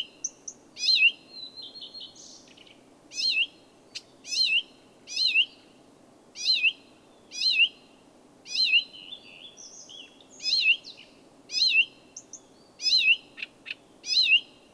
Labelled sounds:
Blyth's Reed Warbler (Acrocephalus dumetorum)